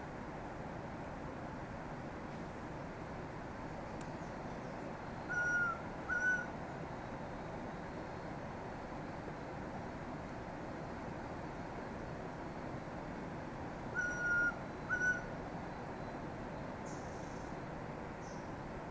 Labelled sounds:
White-throated Antpitta (Grallaria albigula)
- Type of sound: song